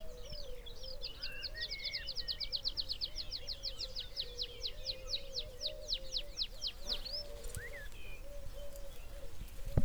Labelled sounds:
Atlantic Canary (Serinus canaria)
- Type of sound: song
- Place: Paul da Pedreira do Cabo Da Praia, Praia da Vitória, Azores, Portugal
- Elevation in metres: 0
- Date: 2022-05-07 11:17